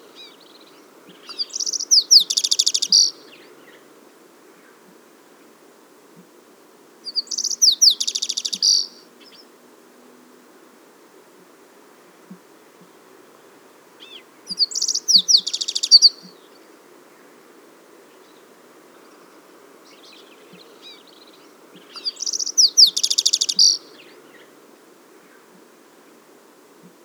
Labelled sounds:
Radde's Accentor (Prunella ocularis)
- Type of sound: song
- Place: Çamardı, Nigde, Turkey
- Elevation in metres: 3500
- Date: 2000-05-08 11:00